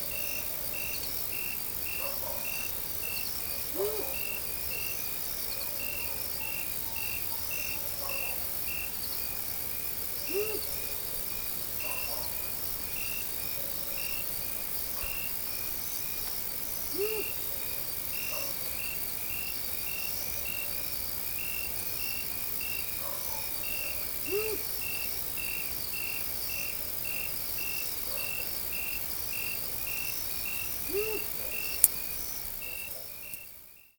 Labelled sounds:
Stygian Owl (Asio stygius)
- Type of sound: song